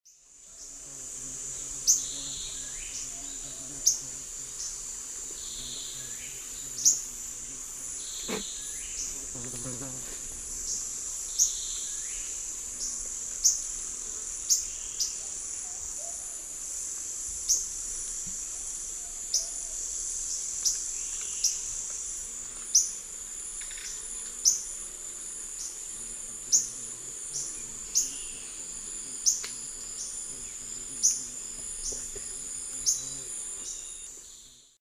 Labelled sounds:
Black-tailed Myiobius (Myiobius atricaudus)
- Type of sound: call, calls
- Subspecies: adjacens
- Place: Orellana: Right (s) bank Río Napo opposite 'La Selva Lodge' and 'Sacha Lodge', Ecuador
- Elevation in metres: 235